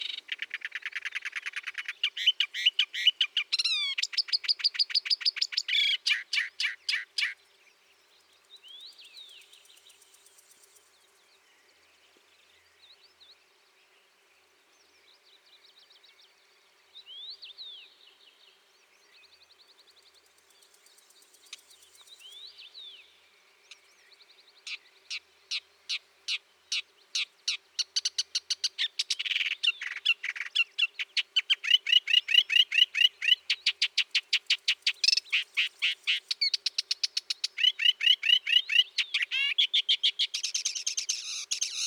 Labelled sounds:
Thick-billed Warbler (Arundinax aedon)
- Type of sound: song
- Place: Bol'shaya Rechka, Irkutsky District, Irkutskaya oblast', Russian Federation
- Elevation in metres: 460
- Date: 2019-06-29 08:00